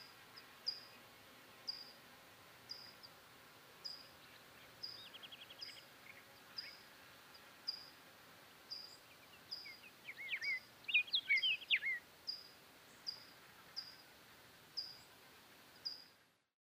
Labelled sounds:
Scott's Oriole (Icterus parisorum)
- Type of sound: song